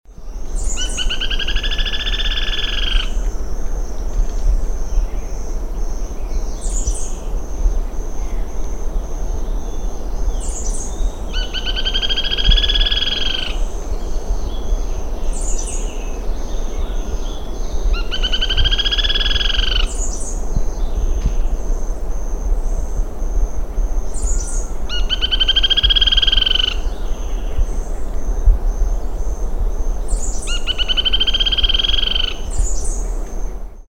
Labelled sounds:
Cinereous-breasted Spinetail (Synallaxis hypospodia)
- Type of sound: song
- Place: Above Cirialo, Cusco, Peru
- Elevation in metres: 1000
- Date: 2009-03-12 10:10